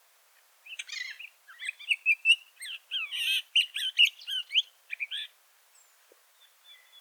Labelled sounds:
Curve-billed Thrasher (Toxostoma curvirostre)
- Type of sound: song
- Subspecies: maculatum
- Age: adult
- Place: Topolobampo, Ahome, Sinaloa, Mexico
- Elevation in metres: 40
- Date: 2020-03-24 08:00